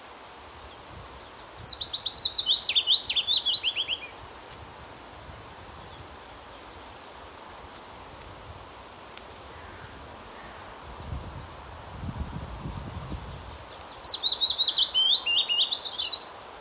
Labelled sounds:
Willow Warbler (Phylloscopus trochilus)
- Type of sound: song
- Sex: male
- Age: adult
- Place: Ash Ranges, Borough of Guildford, Surrey, England, United Kingdom
- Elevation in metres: 120
- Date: 2022-05-01 09:30
- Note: Edited in Audacity. Trimmed/high-pass-filter/normalised -3 decibels Heathland - subject singing from Scott's Pine close to track